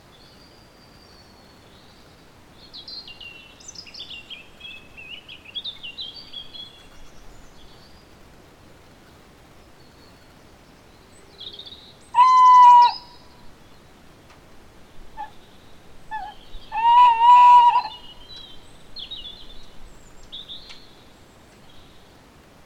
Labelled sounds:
Tawny Owl (Strix aluco)
- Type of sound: song